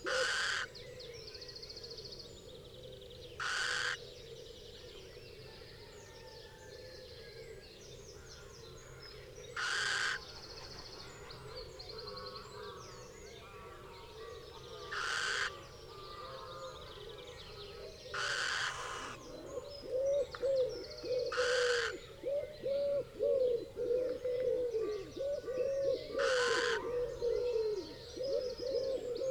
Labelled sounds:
Little Owl (Athene noctua)
- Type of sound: call